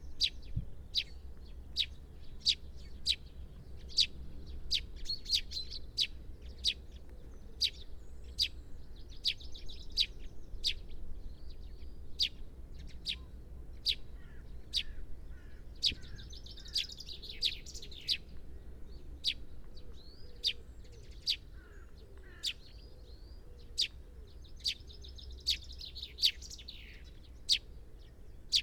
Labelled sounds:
Eurasian Tree Sparrow (Passer montanus)
- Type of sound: call